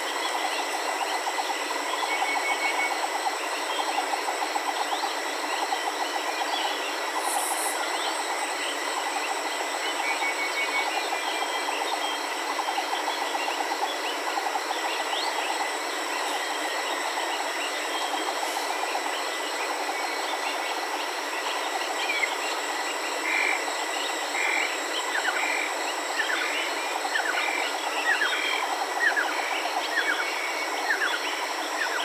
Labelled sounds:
Rufous-capped Babbler (Cyanoderma ruficeps)
- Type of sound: song